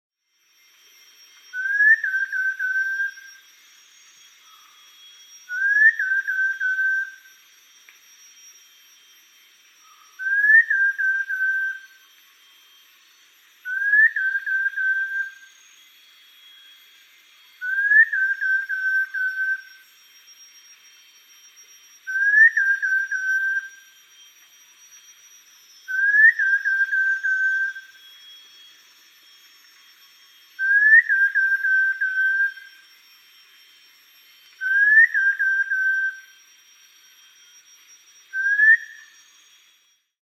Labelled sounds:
Large Wren-Babbler (Turdinus macrodactylus)
- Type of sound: song
- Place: Jenut Muda trail. Taman Negara, Pahang, Malaysia
- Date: 2014-05-30 10:30